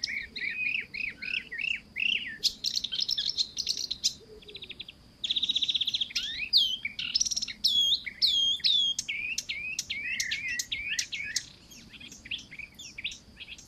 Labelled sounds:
Marsh Warbler (Acrocephalus palustris)
- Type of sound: song